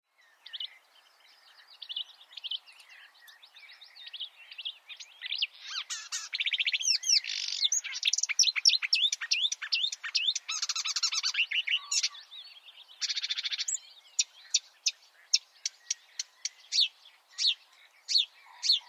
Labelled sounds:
Marsh Warbler (Acrocephalus palustris)
- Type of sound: song
- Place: Buytenpark west, Zoetermeer, ZH, Netherlands
- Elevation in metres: -4
- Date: 2013-06-06 05:10